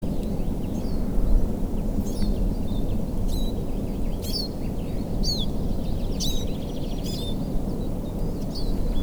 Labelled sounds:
Eurasian Siskin (Spinus spinus)
- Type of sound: flight call
- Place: Beloretskiy rayon, Respublika Bashkortostan, Russian Federation
- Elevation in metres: 600
- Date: 2016-05-04 16:30